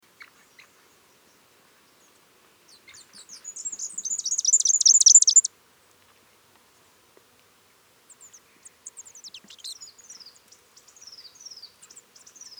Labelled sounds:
Superb Fairywren (Malurus cyaneus)
- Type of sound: song
- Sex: male
- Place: Bakers Beach, Tasmania, Australia
- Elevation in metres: 10
- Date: 2020-06-24 10:30